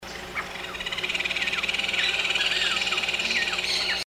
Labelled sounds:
Hoffmann's Woodpecker (Melanerpes hoffmannii)
- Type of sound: call
- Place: La Ensenada, Costa Rica
- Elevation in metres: 10
- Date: 2014-01-16 10:00